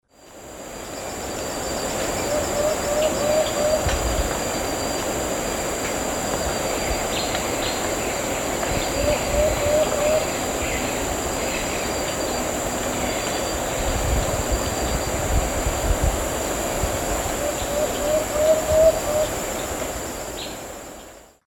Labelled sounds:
Plain-backed Antpitta (Grallaria haplonota)
- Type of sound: subsong
- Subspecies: chaplinae
- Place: Napo: km 11.6 Narupa-Loreto road, Ecuador
- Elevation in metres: 1300